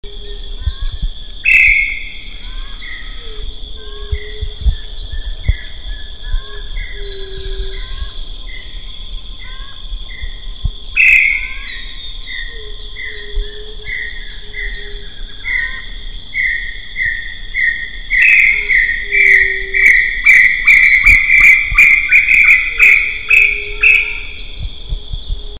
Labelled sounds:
Brown Tinamou (Crypturellus obsoletus)
- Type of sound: call
- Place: PROCOSARA, PN San Rafael, Paraguay
- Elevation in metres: 300
- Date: 2007-03-19